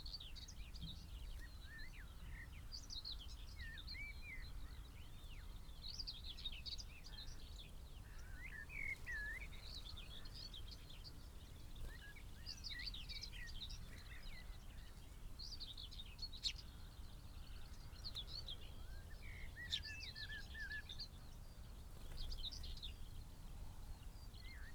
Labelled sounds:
Common Whitethroat (Curruca communis)
- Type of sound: song